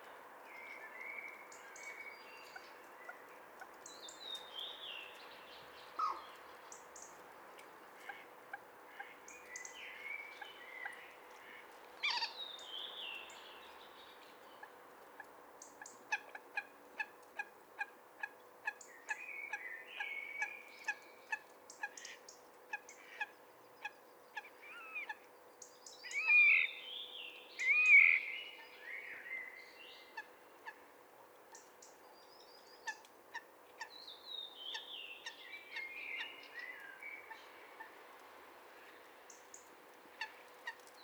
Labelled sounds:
Eurasian Coot (Fulica atra)